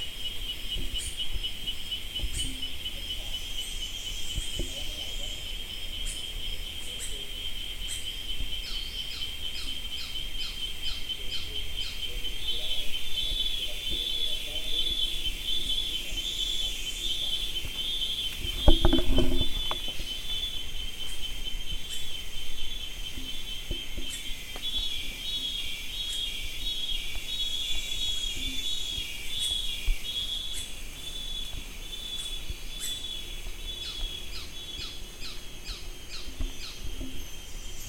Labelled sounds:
Ochre-bellied Flycatcher (Mionectes oleagineus)
- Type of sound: song